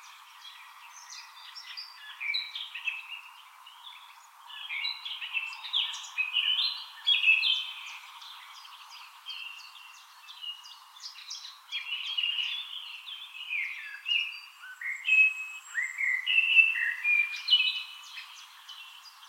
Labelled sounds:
Eurasian Blackcap (Sylvia atricapilla)
- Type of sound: song